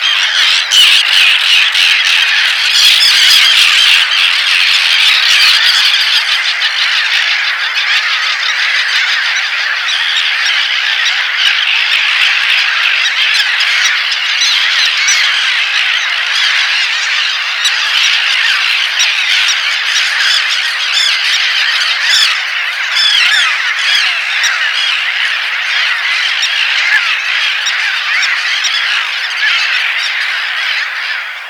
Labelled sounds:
Common Tern (Sterna hirundo)
- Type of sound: alarm call, call, flight call
- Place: Lansargues, Hérault, Occitanie, France
- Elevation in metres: 0
- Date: 2017-05-17 21:30